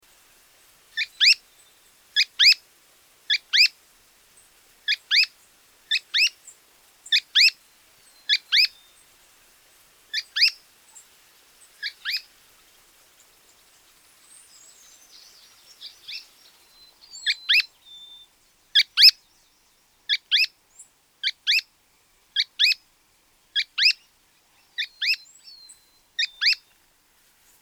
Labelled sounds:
Azara's Spinetail (Synallaxis azarae)
- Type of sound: song
- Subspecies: ochracea
- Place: Acanama, Loja, Ecuador
- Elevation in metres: 3000
- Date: 2013-02-02 10:00
- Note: natural vocalization; songs from a bird in short, dense scrub along a road through temperate forest